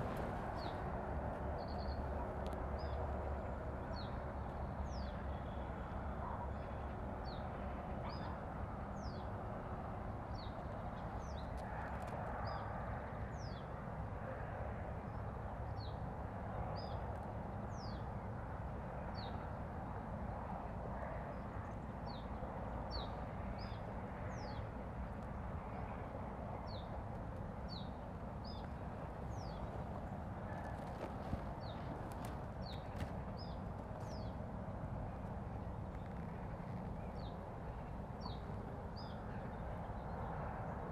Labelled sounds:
Common Reed Bunting (Emberiza schoeniclus)
- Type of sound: song
- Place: Mykolaiv, Mykolaivs'kyi district, Lviv Oblast, Ukraine
- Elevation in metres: 280
- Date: 2023-06-13 17:30